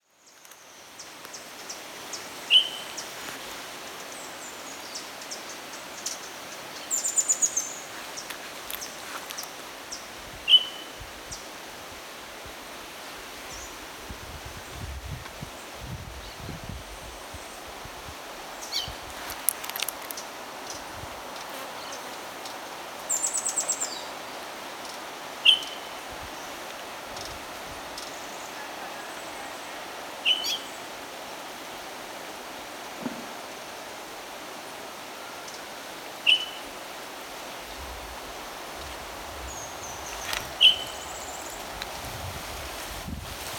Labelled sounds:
Black-cowled Oriole (Icterus prosthemelas)
- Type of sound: subsong
- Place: Arena Observatory Lodge, San Ramón, Alajuela Province, Costa Rica
- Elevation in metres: 750
- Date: 2021-11-21 10:42